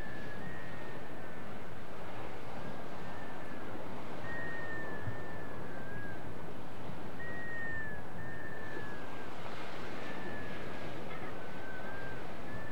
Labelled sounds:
Black Scoter (Melanitta americana)
- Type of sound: song